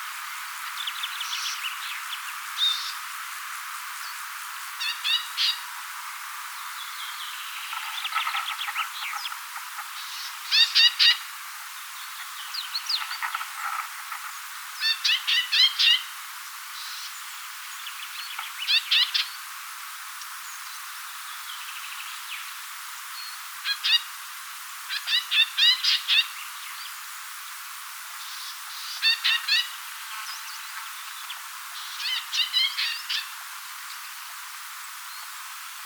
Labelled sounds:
Krüper's Nuthatch (Sitta krueperi)